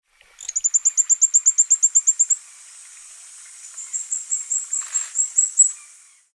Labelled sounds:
Mottled Piculet (Picumnus nebulosus)
- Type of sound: canto
- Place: Eco Pousada Rio dos Touros, Brazil
- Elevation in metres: 1320
- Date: 2018-05-22 09:20
- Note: Fêmea adulta